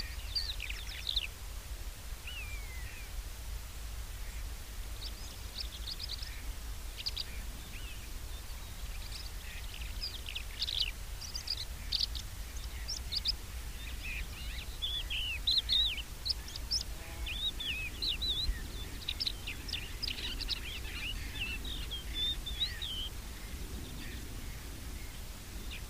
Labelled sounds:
Crested Lark (Galerida cristata)
- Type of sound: call, flight call, song
- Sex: male
- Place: brazo del este, sevilla, andalucía, Spain
- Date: 2016-07-05
- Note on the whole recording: Espectacular canto de un macho con numerosas imitaciones de ratonero común, cernícalo vulgar, aguilucho lagunero occidental, aguililla calzada, archibebe claro, archibebe común, andarríos grande, canastera, tarabilla común, alondra común, bisbita pratense, mirlo común (llamada de alarma), jilguero, pardillo, gorrión común. Grabada en un valdío con algunos almajos cerca de una zona de marisma arrocera